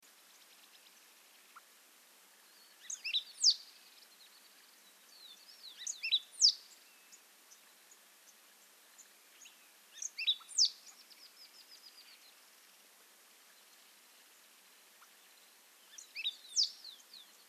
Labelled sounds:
Pampa Finch (Embernagra platensis)
- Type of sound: song
- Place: Parna Caparaó, Alto Caparaó, Minas Gerais, Brazil
- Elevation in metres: 2200
- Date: 2013-07-30 09:00